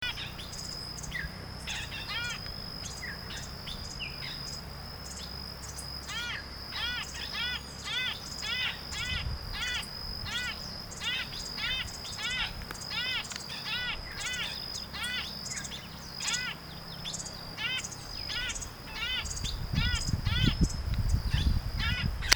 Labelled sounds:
Black-vented Oriole (Icterus wagleri)
- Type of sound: call
- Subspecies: wagleri
- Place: El Tizatillo, near Tegucigalpa, Honduras
- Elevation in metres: 1300
- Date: 2016-09-09 16:30